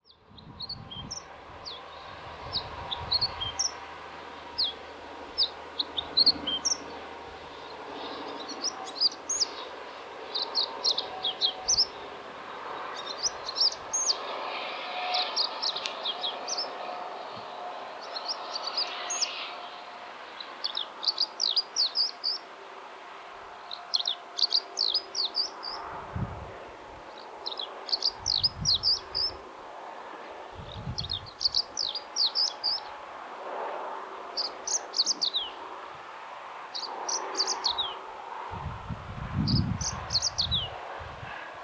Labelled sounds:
Horsfield's Bush Lark (Mirafra javanica)
- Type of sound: song
- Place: Korunye, Adelaide Plains Council, South Australia, Australia
- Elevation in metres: 20
- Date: 2019-10-16 08:30